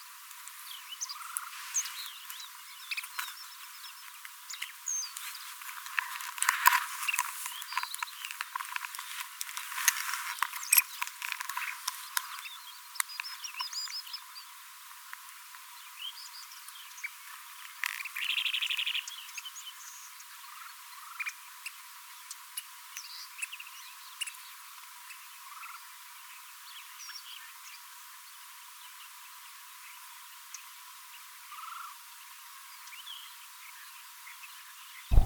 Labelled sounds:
Kentish Plover (Charadrius alexandrinus)
- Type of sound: call